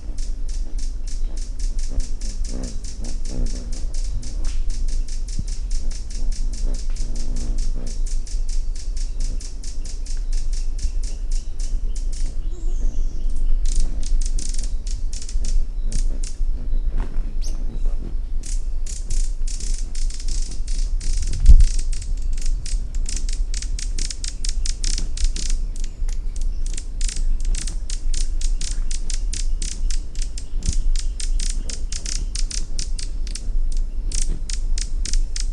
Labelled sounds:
Sapphire-spangled Emerald (Chionomesa lactea)
- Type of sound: song